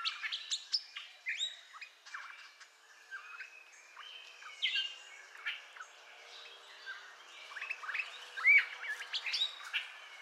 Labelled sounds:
Blue Mockingbird (Melanotis caerulescens)
- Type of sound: song